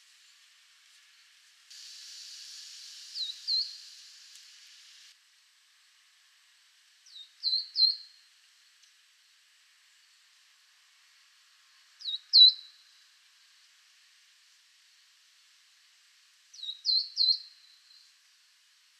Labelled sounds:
Verdin (Auriparus flaviceps)
- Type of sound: song